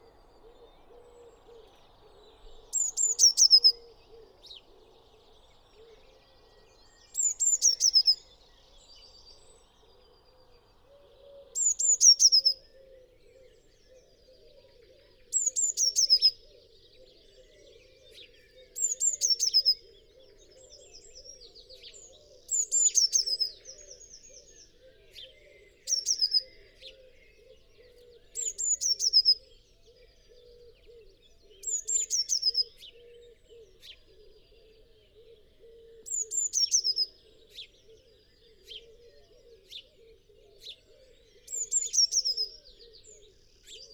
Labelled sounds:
Eurasian Blue Tit (Cyanistes caeruleus)
- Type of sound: call
- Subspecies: obscurus
- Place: Ryedale District (near Helperthorpe), North Yorkshire, England, United Kingdom
- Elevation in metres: 80
- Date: 2022-04-29 05:31